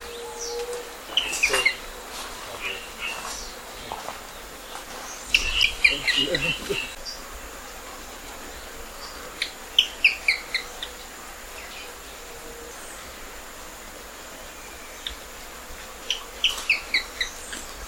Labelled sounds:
Pearly-vented Tody-Tyrant (Hemitriccus margaritaceiventer)
- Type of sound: song
- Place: Quebrada Upaquihua (Tarapoto) San Martin, Peru
- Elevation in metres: 420
- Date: 2014-05-21 11:00